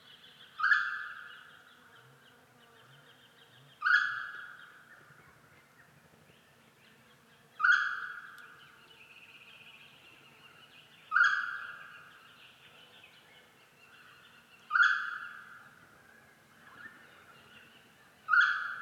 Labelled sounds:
Noisy Friarbird (Philemon corniculatus)
- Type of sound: call